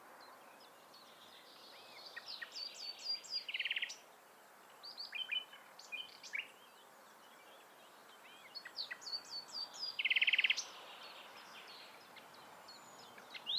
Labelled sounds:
Common Nightingale (Luscinia megarhynchos)
- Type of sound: song